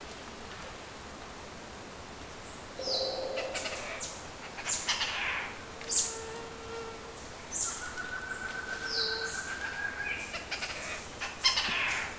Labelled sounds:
Squirrel Cuckoo (Piaya cayana)
- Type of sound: song
- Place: Reserva Natural La Montaña del Ocaso, Quimbaya, Quindío, Colombia
- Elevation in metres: 1000
- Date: 2013-01-09 15:30
- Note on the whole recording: Tres individuos observados vocalizando en interior de bosque, a una altura de 12 m. Grabación a 15 m de distancia